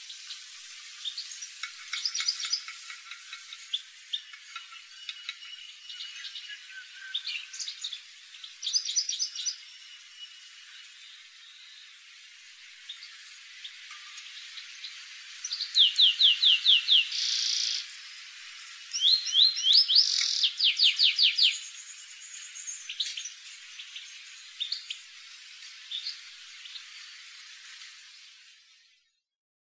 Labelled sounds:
European Goldfinch (Carduelis carduelis)
- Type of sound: song